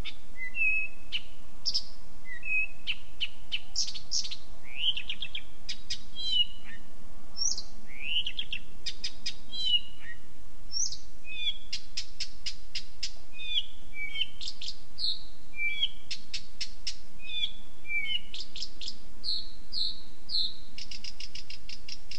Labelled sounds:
Blyth's Reed Warbler (Acrocephalus dumetorum)
- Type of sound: song